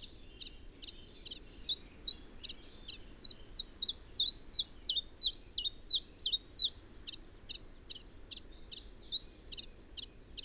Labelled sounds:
Common Chiffchaff (Phylloscopus collybita)
- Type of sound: song